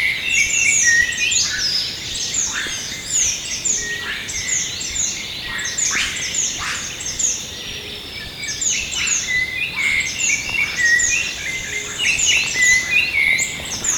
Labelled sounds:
Rufous-bellied Thrush (Turdus rufiventris)
- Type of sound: song